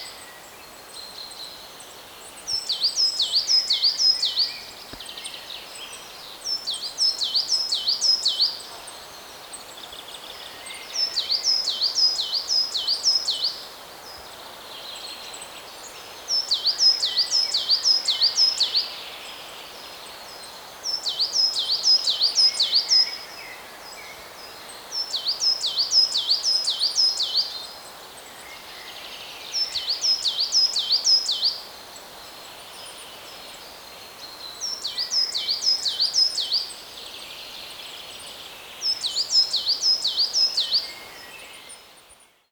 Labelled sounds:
Coal Tit (Periparus ater)
- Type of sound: song